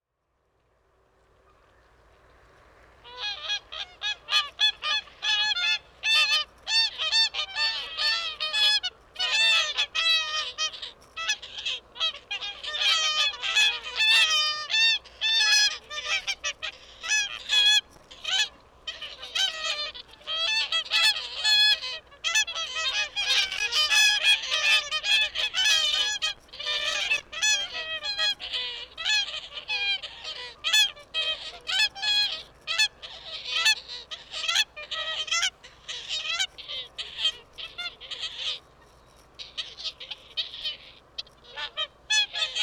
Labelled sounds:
Tundra Swan (Cygnus columbianus)
- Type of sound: call
- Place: Gees, Coevorden, Drenthe, Netherlands
- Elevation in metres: 10
- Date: 2023-01-24 14:31